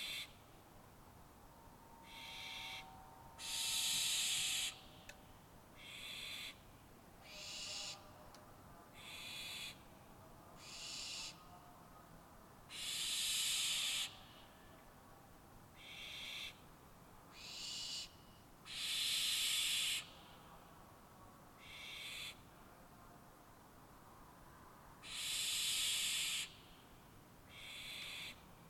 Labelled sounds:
Western Barn Owl (Tyto alba)